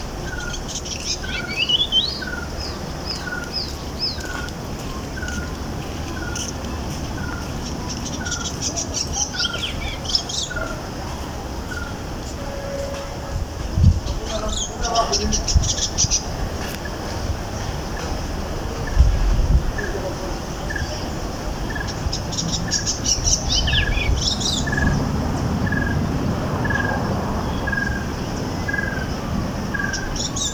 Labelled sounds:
Western Olivaceous Warbler (Iduna opaca)
- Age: adult
- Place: University Campus, Maiduguri, Borno, Nigeria
- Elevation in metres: 340
- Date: 2020-09-11 11:30